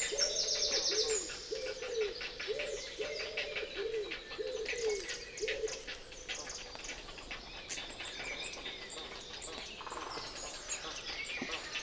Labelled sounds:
Grey Heron (Ardea cinerea)